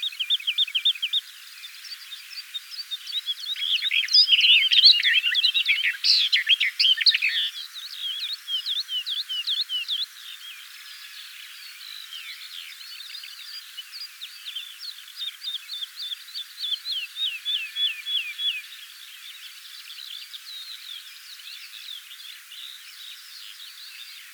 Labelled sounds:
Woodlark (Lullula arborea)
- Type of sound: song